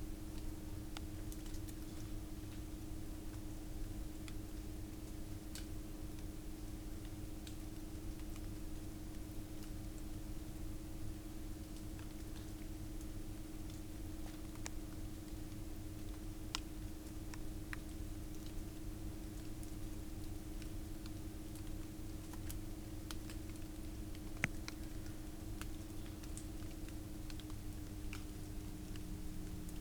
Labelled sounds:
Tawny Owl (Strix aluco)
- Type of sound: call